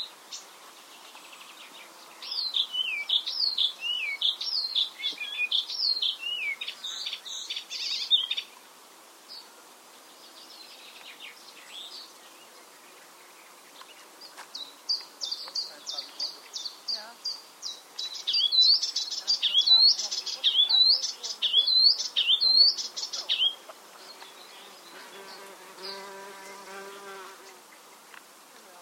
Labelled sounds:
Icterine Warbler (Hippolais icterina)
- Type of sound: song